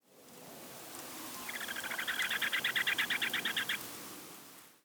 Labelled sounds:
Lesser Yellowlegs (Tringa flavipes)
- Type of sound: call, duet, territory call
- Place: Laguna Batuco, Región Metropolitana, Chile
- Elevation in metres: 480
- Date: 2022-03-27 17:30